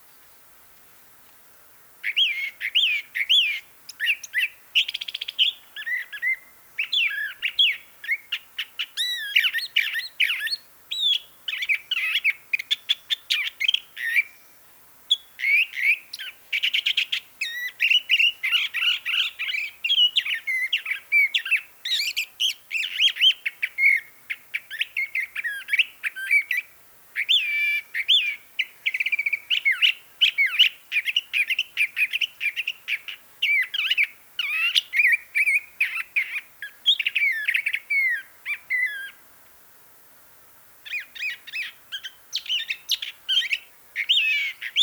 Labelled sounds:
Curve-billed Thrasher (Toxostoma curvirostre)
- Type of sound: song
- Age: adult
- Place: W Brown Bear Canyon Rd, Pima County, Arizona, United States
- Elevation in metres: 1100
- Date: 2022-05-06 17:37